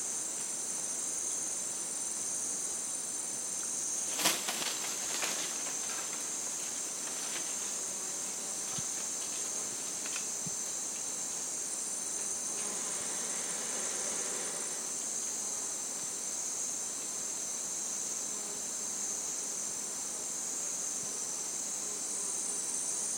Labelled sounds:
Greater Yellow-headed Vulture (Cathartes melambrotus)
- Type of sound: call